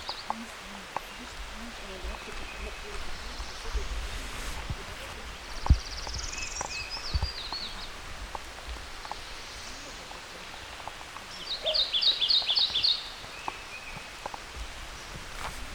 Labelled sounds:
Kentucky Warbler (Geothlypis formosa)
- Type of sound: song